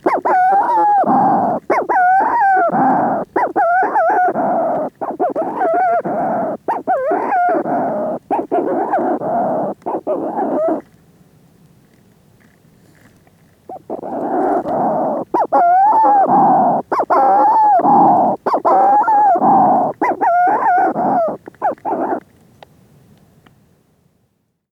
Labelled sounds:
Manx Shearwater (Puffinus puffinus)
- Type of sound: call
- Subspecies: puffinus
- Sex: male
- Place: Lundy Island, Devon, England, United Kingdom
- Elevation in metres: 70
- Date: 2017-06-01 12:30
- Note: Recorded during 2017 survey of Manx shearwater burrows on Lundy